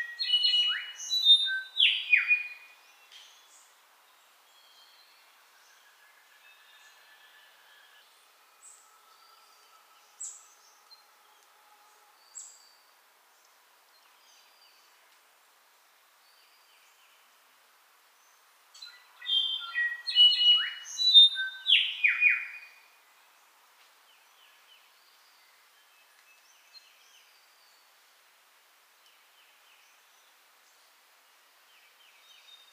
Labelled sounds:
Slate-colored Solitaire (Myadestes unicolor)
- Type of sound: song